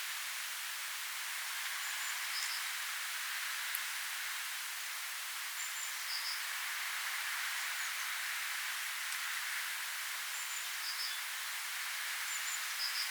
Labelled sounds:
Eurasian Blue Tit (Cyanistes caeruleus)
- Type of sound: song